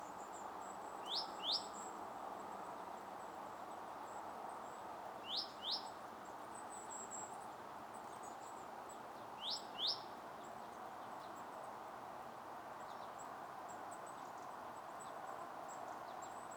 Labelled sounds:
Great Tit (Parus major)
- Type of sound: "chifchaff call", "duit", call
- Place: Saint-Léger-en-Yvelines, Yvelines, Île-de-France, France
- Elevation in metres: 130
- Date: 2021-02-13 08:00